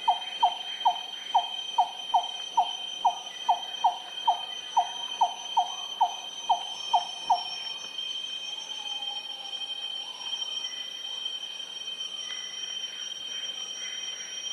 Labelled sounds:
Red-throated Barbet (Psilopogon mystacophanos)
- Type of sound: song